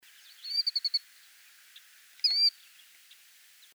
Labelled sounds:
Killdeer (Charadrius vociferus)
- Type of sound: alarm call
- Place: Clarkston Rd, Oakland County, Michigan, United States
- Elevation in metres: 300
- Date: 2016-06-19 08:00
- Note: Bird alarm call while leaving a possible nest. Seen doing same behaviour twice